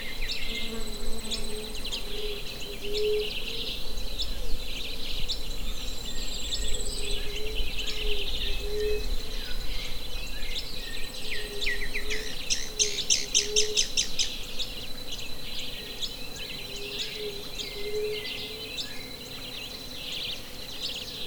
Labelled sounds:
Sclater's Tyrannulet (Phyllomyias sclateri)
- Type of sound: calls